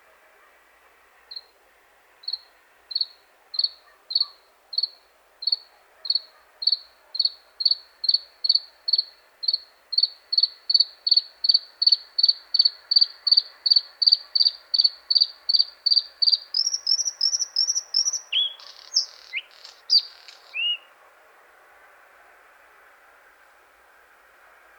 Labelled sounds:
Bluethroat (Luscinia svecica)
- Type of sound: song